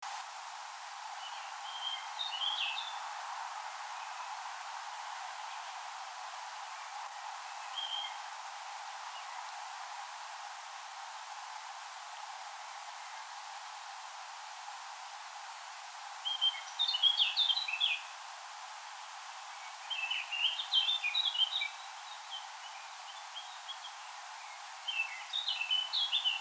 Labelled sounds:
Eurasian Blackcap (Sylvia atricapilla)
- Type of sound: song
- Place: Siebentischwald, Augsburg, Bavarian Swabia, Bavaria -weLAGERÄ-kl.tan2, Germany
- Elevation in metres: 500
- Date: 2016-05-11 13:30
- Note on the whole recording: "3 cuts" -- in mixed forest -- sound was trapped